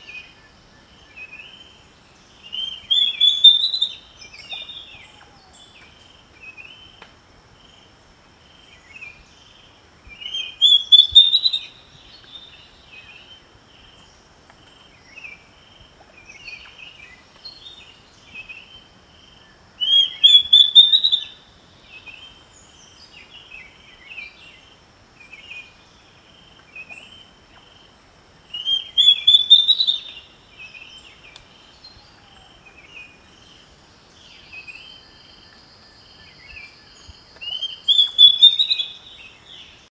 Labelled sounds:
Northern Chestnut-tailed Antbird (Sciaphylax castanea)
- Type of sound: song